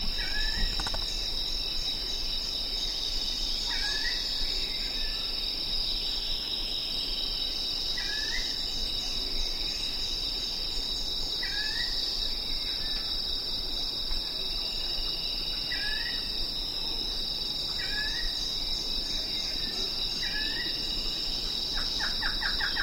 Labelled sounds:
Ruddy Foliage-gleaner (Clibanornis rubiginosus)
- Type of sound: song
- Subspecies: sasaimae
- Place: Otanche, Boyacá, Otanche, La Ye, Serranía de las Quinchas, Colombia
- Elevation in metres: 1450
- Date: 2006-01-07 6:16